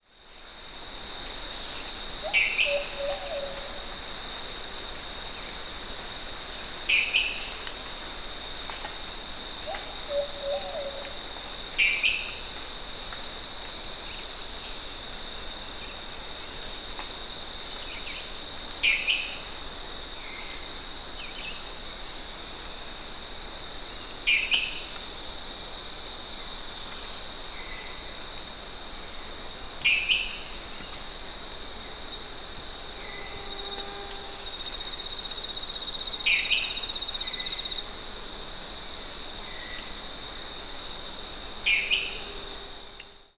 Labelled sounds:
Dwarf Tyrant-Manakin (Tyranneutes stolzmanni)
- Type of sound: call
- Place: Arutam community, Ecuador
- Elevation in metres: 950
- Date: 2015-02-12 10:00
- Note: Many thanks to Dan Lane for identifying this one too! Inside the forest Sennheiser ME66 + K6 + FEL 3.5 MX + Sony PCM-M10; fade in/out with Audacity